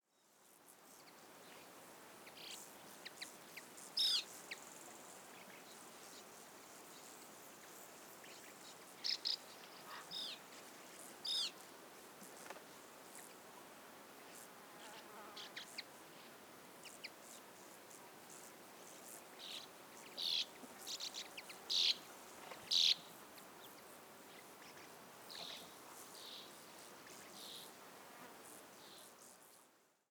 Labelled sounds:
Sand Martin (Riparia riparia)
- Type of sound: flight call
- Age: adult
- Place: Gmina Osieczna (near Osieczna), leszczyński, wielkopolskie, Poland
- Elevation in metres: 80
- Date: 2022-08-16 13:47
- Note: A small breeding colony in a sandpit